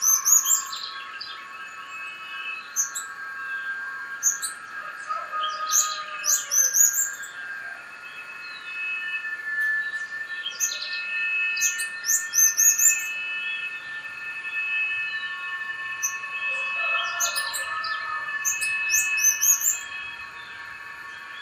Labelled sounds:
Crowned Slaty Flycatcher (Griseotyrannus aurantioatrocristatus)
- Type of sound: song